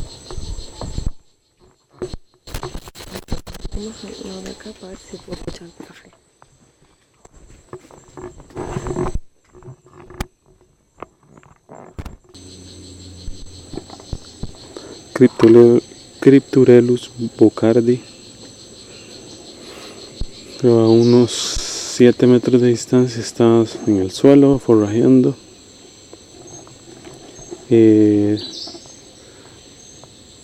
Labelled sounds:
Slaty-breasted Tinamou (Crypturellus boucardi)
- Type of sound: song